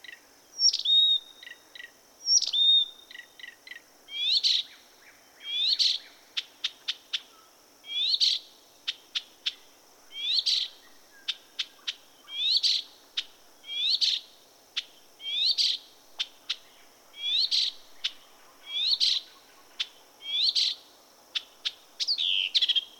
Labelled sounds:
Blyth's Reed Warbler (Acrocephalus dumetorum)